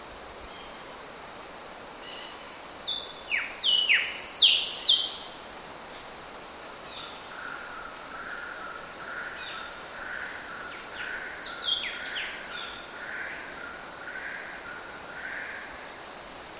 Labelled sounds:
Bornean Whistler (Pachycephala hypoxantha)
- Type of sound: song